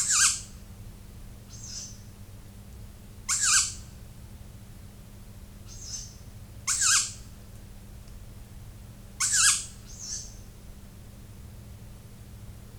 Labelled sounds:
Tawny Owl (Strix aluco)
- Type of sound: begging call